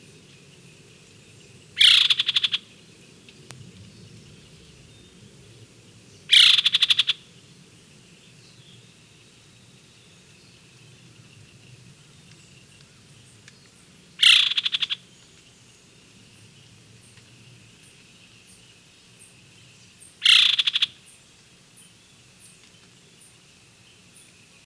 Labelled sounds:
Masked Trogon (Trogon personatus)
- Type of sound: male alarm